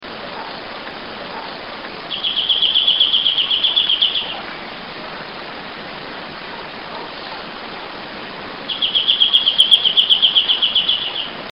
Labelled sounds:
Trilling Gnatwren (Ramphocaenus melanurus)
- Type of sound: song
- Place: Bugerkopf, Parque Nacional da Serra do Itajaí, Blumenau, Santa Catarina, Brazil
- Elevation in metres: 400
- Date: 2006-11-15